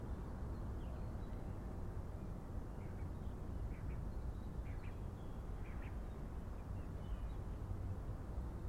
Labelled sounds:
Common Quail (Coturnix coturnix)
- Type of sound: nocturnal flight call
- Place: Fléron, Liège, Wallonie, Belgium
- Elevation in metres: 200
- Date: 2022-05-10 04:36